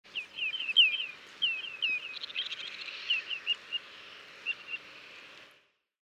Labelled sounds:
Little Ringed Plover (Charadrius dubius)
- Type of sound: call, song
- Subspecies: curonicus
- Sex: female, male
- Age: adult
- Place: Złotoryja (near Kopacz), Powiat złotoryjski, Dolnośląskie, Poland
- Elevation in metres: 180
- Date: 2022-04-16 16:00
- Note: Industrial breeding place